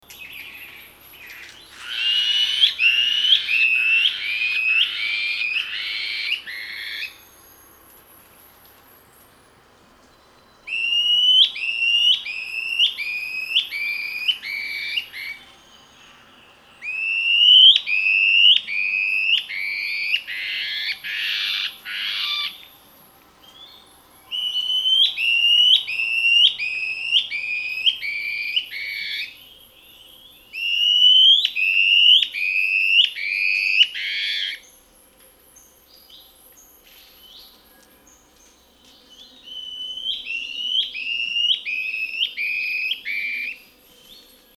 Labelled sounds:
White-throated Antbird (Oneillornis salvini)
- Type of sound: song
- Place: KM 632.5 track, Riberalta-Guayaramerin Road, Beni, Bolivia
- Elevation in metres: 170
- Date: 2013-08-31 06:35